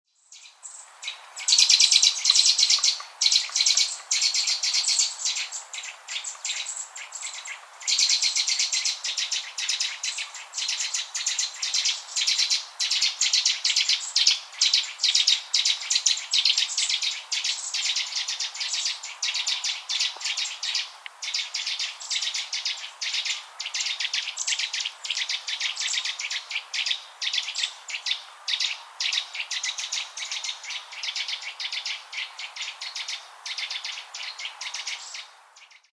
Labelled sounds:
Eurasian Nuthatch (Sitta europaea)
- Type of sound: call, duet
- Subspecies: europaea
- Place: Baskemölla, Simrishamn Municipality, Skåne län, Sweden
- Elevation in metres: 20
- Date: 2023-10-18 14:30
- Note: Just highpass filter and normalization